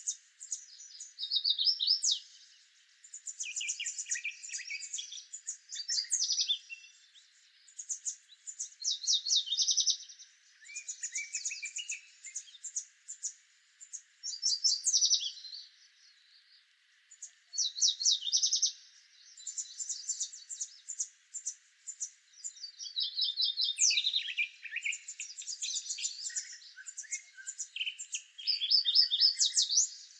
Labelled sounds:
American Yellow Warbler (Setophaga aestiva)